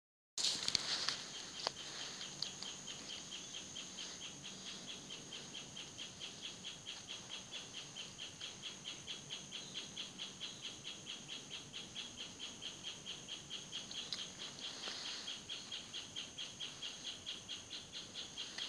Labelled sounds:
Magdalena Tapaculo (Scytalopus rodriguezi)
- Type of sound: song
- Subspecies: rodriguezi
- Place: Finca Merenberg, Colombia
- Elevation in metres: 2300
- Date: 2014-09-17 11:00